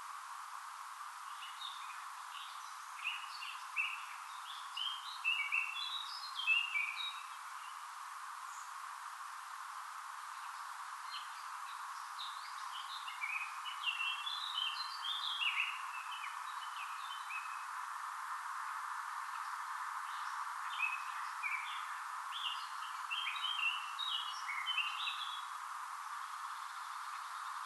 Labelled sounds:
Eurasian Blackcap (Sylvia atricapilla)
- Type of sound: song